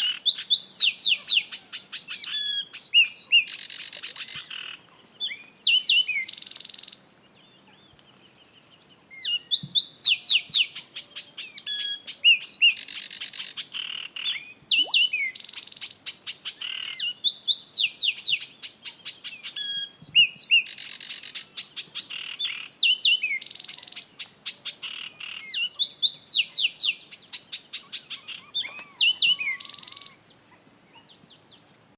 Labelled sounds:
Zapata Wren (Ferminia cerverai)